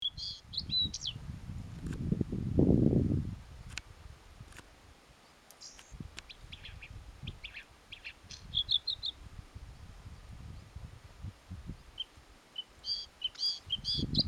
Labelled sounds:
Bluethroat (Luscinia svecica)
- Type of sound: imitation, song, mimicry/imitation
- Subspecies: cyanecula
- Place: Toky, Pidvolochys'kyi district, Ternopil's'ka oblast, Ukraine
- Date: 2020-04-19 11:38